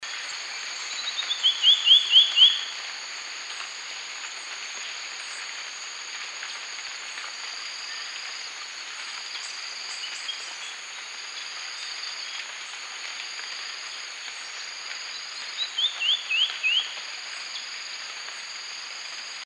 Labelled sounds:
Lesser Cuckooshrike (Lalage fimbriata)
- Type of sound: song
- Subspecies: compta
- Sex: male
- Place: Teupah Selatan, Kabupaten Simeulue, Aceh, Indonesia
- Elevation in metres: 60
- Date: 2019-09-01 07:42